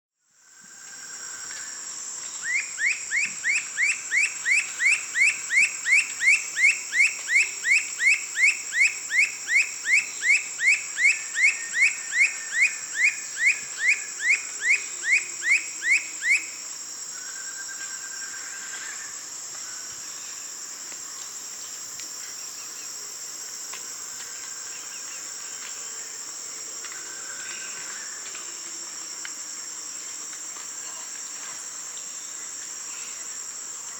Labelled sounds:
Black-breasted Puffbird (Notharchus pectoralis)